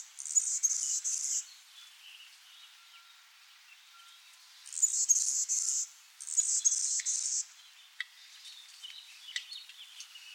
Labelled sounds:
Anna's Hummingbird (Calypte anna)
- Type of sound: song